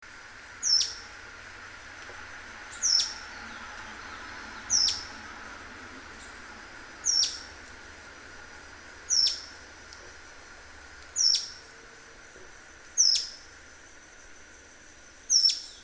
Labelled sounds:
Grey-bellied Spinetail (Synallaxis cinerascens)
- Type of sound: call
- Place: Imbaú, Paraná, Brazil
- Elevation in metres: 900
- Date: 2017-03-17 07:00